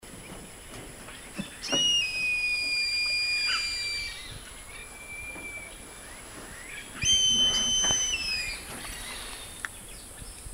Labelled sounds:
Great Black Hawk (Buteogallus urubitinga)
- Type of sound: call
- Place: Musacarucha, Loreto, Peru
- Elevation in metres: 150
- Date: 2013-06-07 09:00